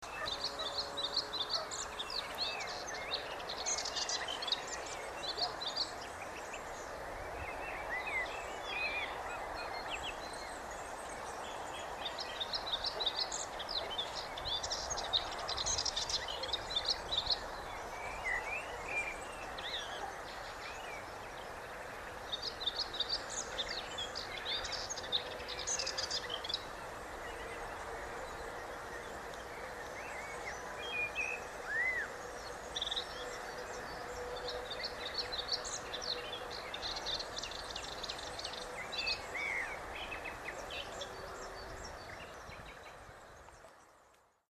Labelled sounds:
Melodious Warbler (Hippolais polyglotta)
- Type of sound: call, subsong
- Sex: male
- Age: adult
- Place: Sítio de Cabanas, São Vicente, Braga, Braga, Portugal
- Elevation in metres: 150
- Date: 2020-05-14 19:52